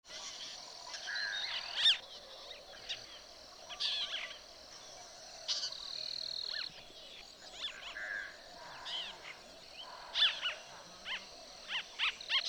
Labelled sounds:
Crested Treeswift (Hemiprocne coronata)
- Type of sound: call
- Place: Prey Veng, Preah Vihear, Cambodia
- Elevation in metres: 90
- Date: 2012-12-27 06:42